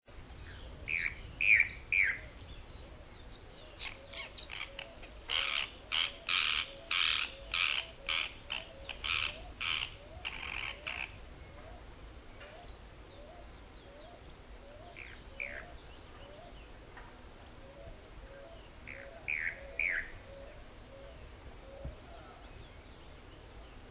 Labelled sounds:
Brown Cacholote (Pseudoseisura lophotes)
- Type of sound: call
- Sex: female, male
- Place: Estancia Malabrigo, Gualeguaychú, Entre Ríos, Argentina
- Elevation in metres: 40
- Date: 2004-01-23 10:00
- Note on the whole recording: Calls of a nest-building pair of cacholotes. The nest was located 4 m. high in a espinillo tree (Acacia caven) near the house. They also used the nest as a dormitory